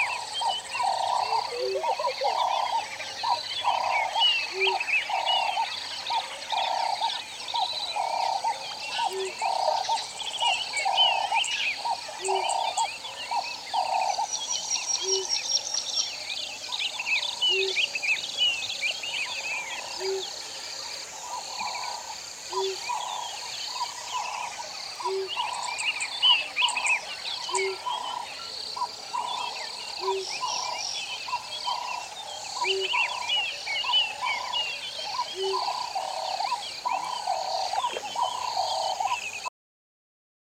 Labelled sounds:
Streaky-breasted Flufftail (Sarothrura boehmi)
- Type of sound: song